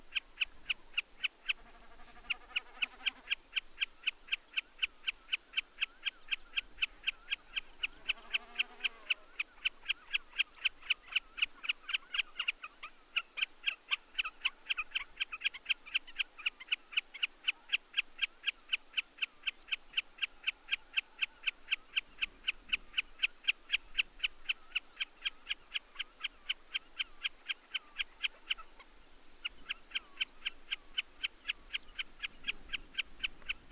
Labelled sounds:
Common Snipe (Gallinago gallinago)
- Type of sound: call, display
- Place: Gmina Trzcianne (near Górnystok), moniecki, podlaskie, Poland
- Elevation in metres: 100
- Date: 2019-04-28 10:15
- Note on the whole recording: bird standing in a dense plants on the ground, two others birds are flaing over it